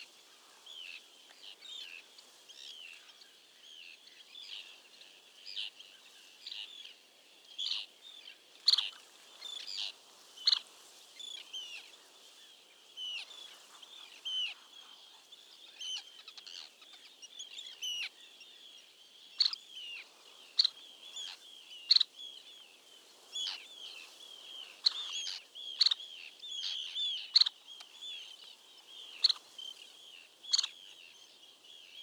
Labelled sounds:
Red-necked Phalarope (Phalaropus lobatus)